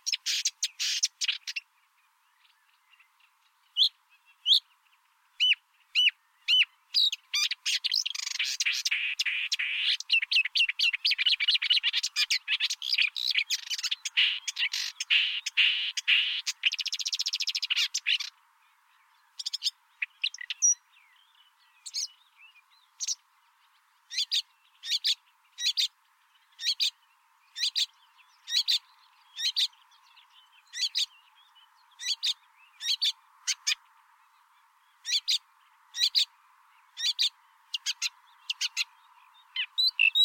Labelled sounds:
Marsh Warbler (Acrocephalus palustris)
- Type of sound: song